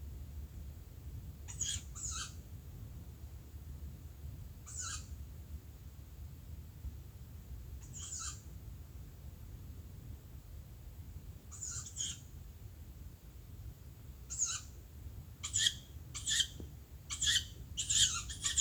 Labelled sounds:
Tawny Owl (Strix aluco)
- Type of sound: begging call
- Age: juvenile
- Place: Larvik, Vestfold og Telemark, Norway
- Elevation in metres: 10
- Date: 2020-07-08 00:30
- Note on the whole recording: Three juvenile birds around our tent